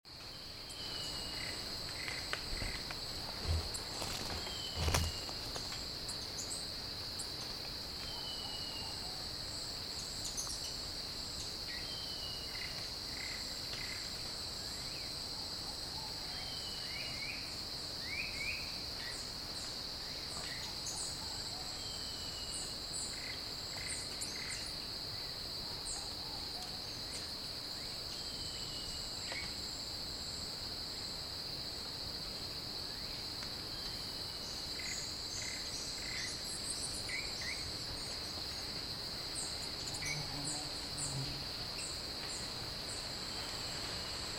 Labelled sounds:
Opal-rumped Tanager (Tangara velia)